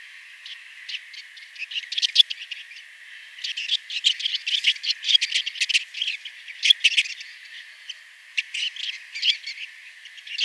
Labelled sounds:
Purple Sandpiper (Calidris maritima)
- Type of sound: alarm call, call
- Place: Tromsø Airport (near Tromsø), Tromsø, Troms og Finnmark, Norway
- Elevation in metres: 0
- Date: 2020-09-30 12:30